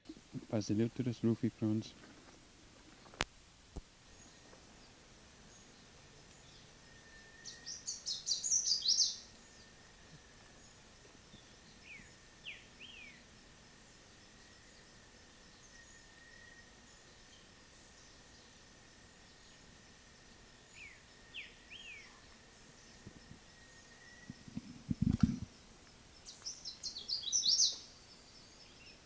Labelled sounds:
Chestnut-capped Warbler (Basileuterus delattrii)
- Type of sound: song
- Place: Caldas, Norcasia, Corregimiento de Norcasia-La Acacia-Campamento Miel 1, Colombia
- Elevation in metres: 571
- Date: 1994-03-16